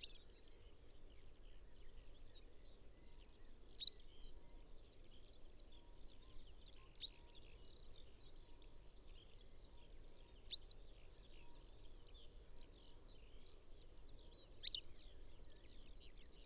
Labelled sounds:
Western Yellow Wagtail (Motacilla flava)